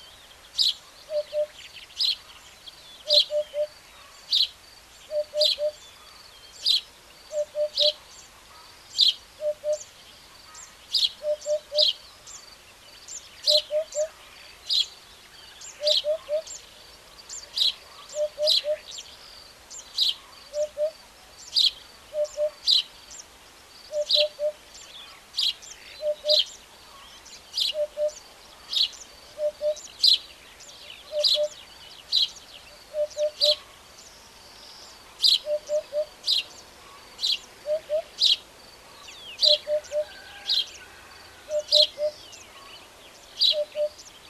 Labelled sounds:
Eurasian Hoopoe (Upupa epops)
- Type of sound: song